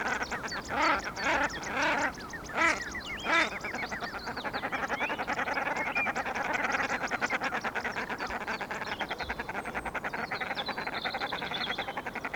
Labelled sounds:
Common Shelduck (Tadorna tadorna)
- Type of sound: call